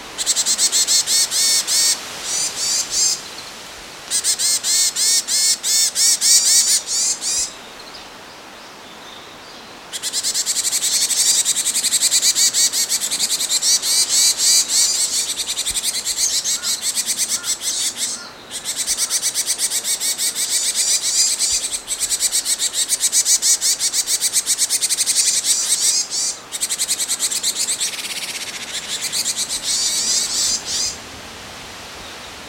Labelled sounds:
Varied Tit (Sittiparus varius)
- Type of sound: call